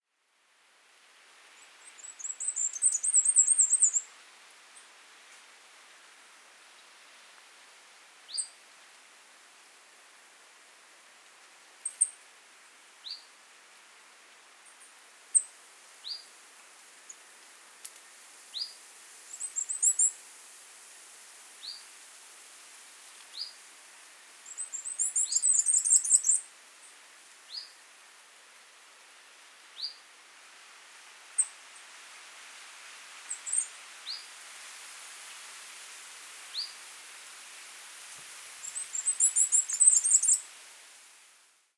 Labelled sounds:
Western Spindalis (Spindalis zena)
- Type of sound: call, song
- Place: Playa Jibacoa, Santa Cruz del Norte, Artemisa Province, Cuba
- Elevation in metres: 80
- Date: 2022-02-25 17:00